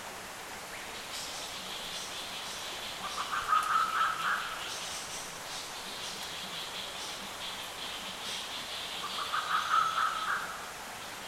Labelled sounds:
Grey Peacock-Pheasant (Polyplectron bicalcaratum)
- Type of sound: call